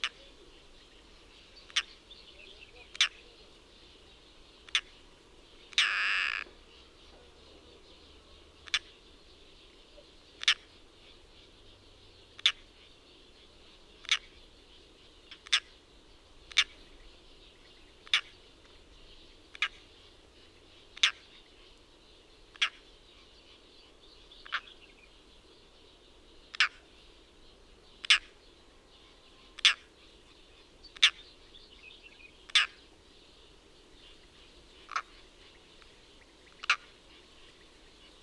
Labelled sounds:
European Roller (Coracias garrulus)
- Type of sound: call